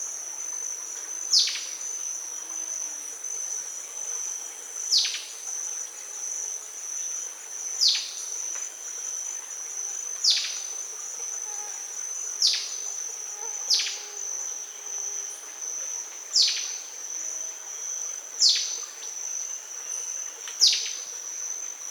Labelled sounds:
Fulvous Shrike-Tanager (Lanio fulvus)
- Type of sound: call
- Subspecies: peruvianus
- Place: Reserva Natural La Isla Escondida, Orito, Putumayo, Colombia
- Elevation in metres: 850
- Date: 2018-12-26 17:30